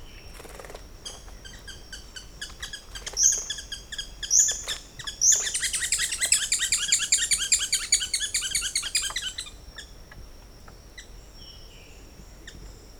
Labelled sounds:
Red-stained Woodpecker (Veniliornis affinis)
- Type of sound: song
- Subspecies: affinis
- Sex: female, male
- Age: adult
- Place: Iguaí, Bahia, Brazil
- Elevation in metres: 1000
- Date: 2023-07-15 8:45